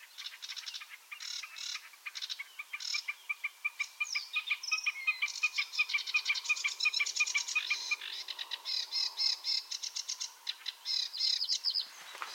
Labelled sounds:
Sedge Warbler (Acrocephalus schoenobaenus)
- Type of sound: song